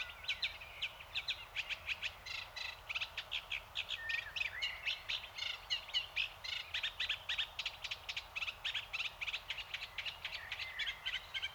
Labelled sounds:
Eurasian Reed Warbler (Acrocephalus scirpaceus)
- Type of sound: song